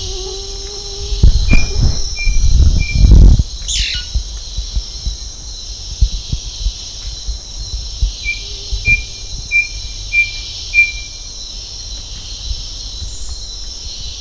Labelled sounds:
Stripe-breasted Wren (Cantorchilus thoracicus)
- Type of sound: song